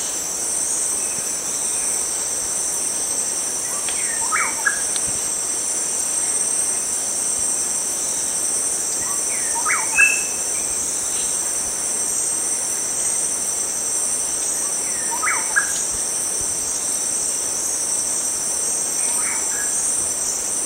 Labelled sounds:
Black-bellied Wren (Pheugopedius fasciatoventris)
- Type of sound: song